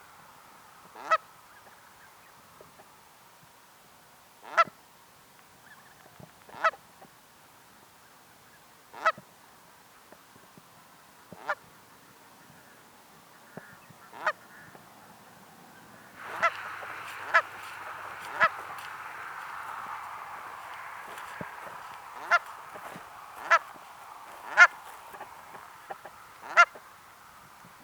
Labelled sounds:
Barnacle Goose (Branta leucopsis)
- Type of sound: alarm call, call
- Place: Eastern Region, Iceland
- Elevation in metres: 10
- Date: 2018-08-09 19:00